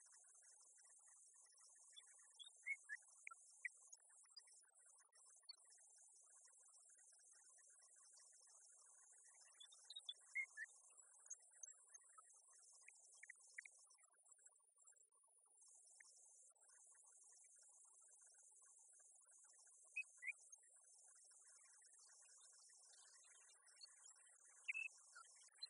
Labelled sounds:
Thrush Nightingale (Luscinia luscinia)
- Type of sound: song